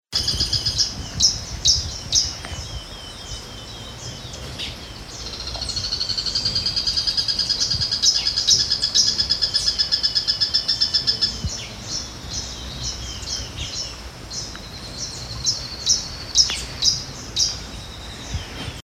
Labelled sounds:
Buffy Tuftedcheek (Pseudocolaptes lawrencii)
- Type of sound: song
- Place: Pichincha: Amagusa, Mashpi, Ecuador
- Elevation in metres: 1240
- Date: 2021-04-23 11:25